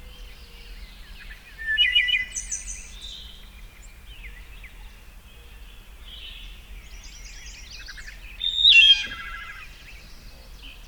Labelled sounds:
Wood Thrush (Hylocichla mustelina)
- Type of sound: song